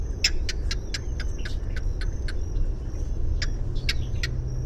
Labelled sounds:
Green Heron (Butorides virescens)
- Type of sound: alarm call
- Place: Minatitlan, refineria de SAnta Alejandrina, Veracruz, Mexico
- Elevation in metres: 40
- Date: 2015-12-07 09:00
- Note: Wildtronics